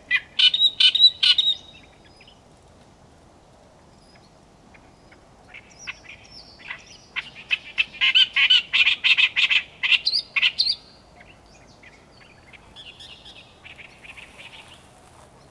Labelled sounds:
Clamorous Reed Warbler (Acrocephalus stentoreus)
- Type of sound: song